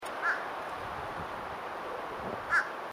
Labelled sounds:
Fish Crow (Corvus ossifragus)
- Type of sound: call
- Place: St. Marks NWR, Wakulla County, Florida, United States
- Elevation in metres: 0
- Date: 2022-04-09 12:00